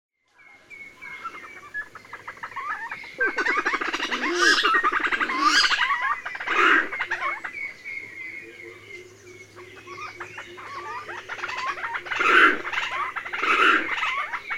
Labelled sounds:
Black Crake (Zapornia flavirostra)
- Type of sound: call
- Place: Janjanbureh, Janjanbureh, Central River, Gambia
- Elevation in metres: 10
- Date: 2018-06-24 07:00